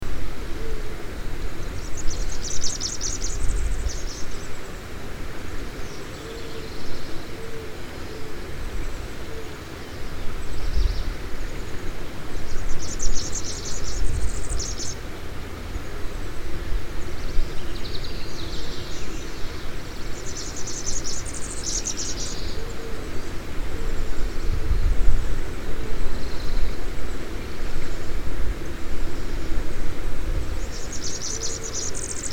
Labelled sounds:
Greater Yellow Finch (Sicalis auriventris)
- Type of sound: song
- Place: Cerro La Ventana (Los Piletones), Serranía de Ventania, Pdo. Tornquist, Pcia. Bs. As., Argentina
- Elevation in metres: 600
- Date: 2015-12-02 10:00